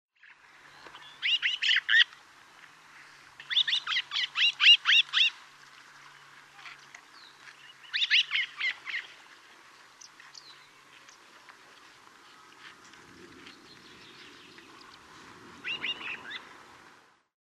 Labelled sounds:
Pied Starling (Lamprotornis bicolor)